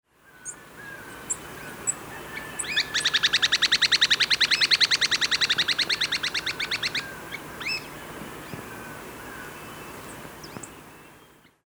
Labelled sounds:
Azara's Spinetail (Synallaxis azarae)
- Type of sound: alarm
- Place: Azuay: upper Yunguilla Valley, Ecuador
- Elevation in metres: 1850
- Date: 2002-03-03 07:20